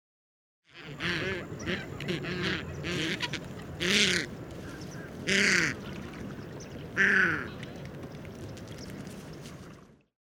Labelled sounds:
American White Ibis (Eudocimus albus)
- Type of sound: call
- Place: Viera Wetlands, Florida, United States
- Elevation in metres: 10
- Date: 2014-01-01 10:59
- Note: aggressive argument between pair from feeding flock